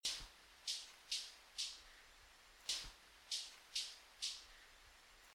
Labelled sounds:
White-collared Manakin (Manacus candei)
- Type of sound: call, song
- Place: Arenal Volcano NP (Observatory Lodge), Alajuela, Costa Rica
- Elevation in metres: 750
- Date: 2019-02-19 13:00